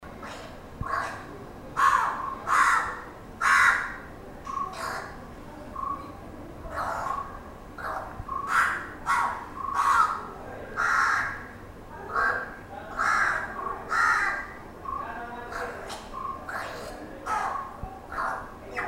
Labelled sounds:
House Crow (Corvus splendens)
- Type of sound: call
- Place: Calangute beach, North Goa, Goa, India
- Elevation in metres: 10
- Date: 2017-12-15 14:00